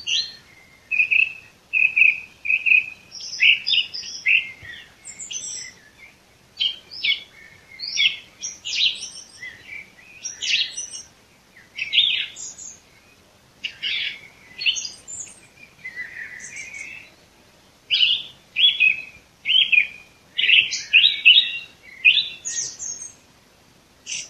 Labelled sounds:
Song Thrush (Turdus philomelos)